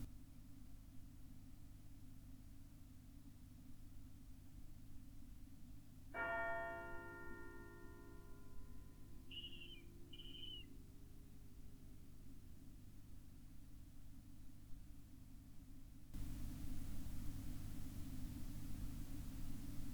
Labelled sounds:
Water Rail (Rallus aquaticus)
- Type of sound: nocturnal flight call
- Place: Soest, Soest, Utrecht, Netherlands
- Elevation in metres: 10
- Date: 2022-03-25 01:00